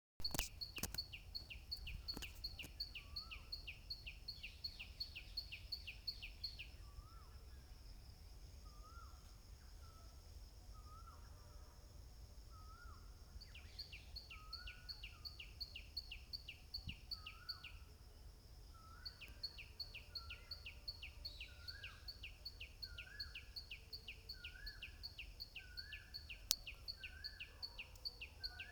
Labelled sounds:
Common Tailorbird (Orthotomus sutorius)
- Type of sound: call
- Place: Dhaka, Bangladesh
- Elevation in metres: 20
- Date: 2019-04-26 8:46
- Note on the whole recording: Calling from above me on a dead bamboo. At Mirpur Botanical Gardens